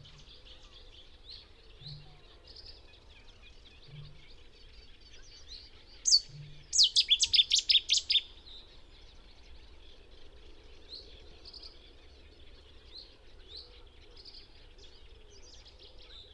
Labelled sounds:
Cetti's Warbler (Cettia cetti)
- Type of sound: song